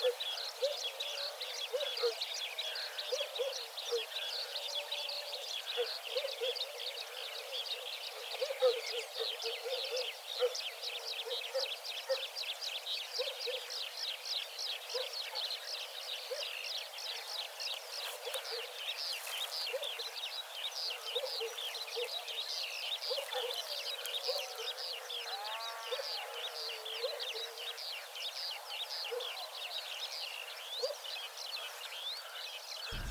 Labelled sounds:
Oriental Skylark (Alauda gulgula)
- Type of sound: song